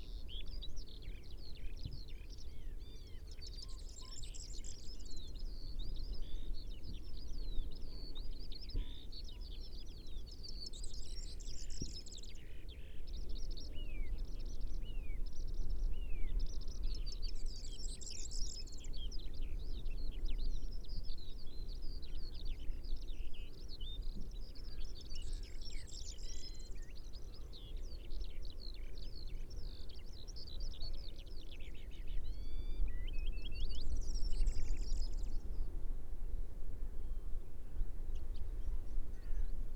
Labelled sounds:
Eurasian Skylark (Alauda arvensis)
- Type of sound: song